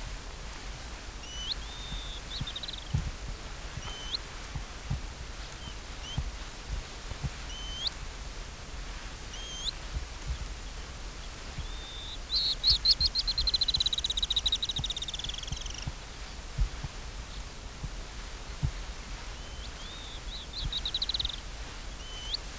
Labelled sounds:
Scribble-tailed Canastero (Asthenes maculicauda)